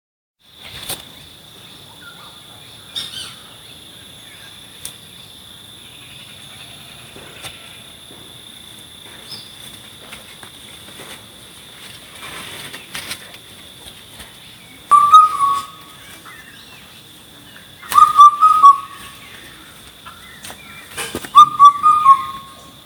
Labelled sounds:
Indian Cuckoo (Cuculus micropterus)
- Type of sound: call
- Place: Elanad, Thrissur, Kerala, India
- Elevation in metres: 40
- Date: 2017-05-26 09:01